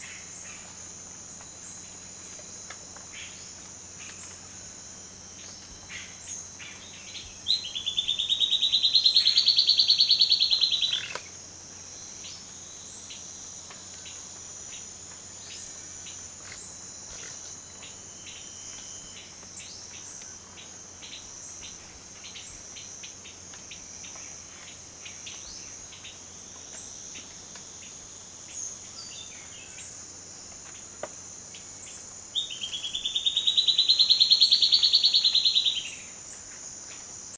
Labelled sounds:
Silvered Antbird (Sclateria naevia)
- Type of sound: song